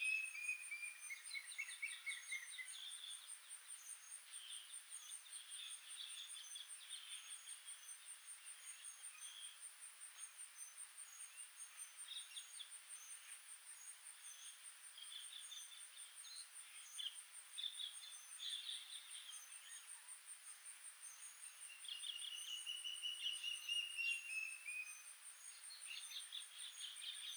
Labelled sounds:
Senegal Thick-knee (Burhinus senegalensis)
- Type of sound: song